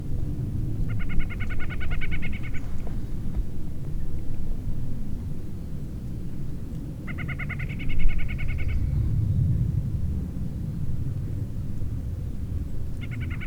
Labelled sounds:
White-breasted Nuthatch (Sitta carolinensis)
- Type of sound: call
- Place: Walker Ranch, Boulder County, Colorado, United States
- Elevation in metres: 2200
- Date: 2013-03-30 09:50
- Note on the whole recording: Wind noise filtered below about 100Hz, and signal amplified. Rapid agonistic call. Habitat is ponderosa pine woodland/forest in Front Range pediment